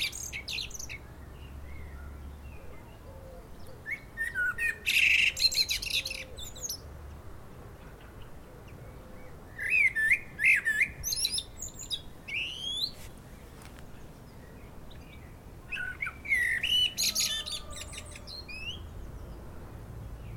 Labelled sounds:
Common Blackbird (Turdus merula)
- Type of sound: song